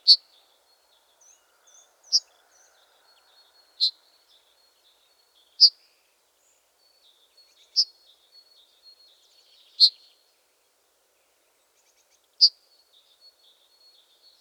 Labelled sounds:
Yellowhammer (Emberiza citrinella)
- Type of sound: call